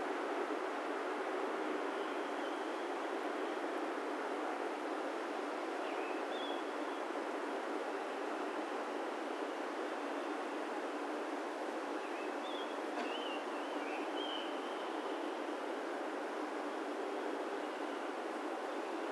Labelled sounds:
Austral Thrush (Turdus falcklandii)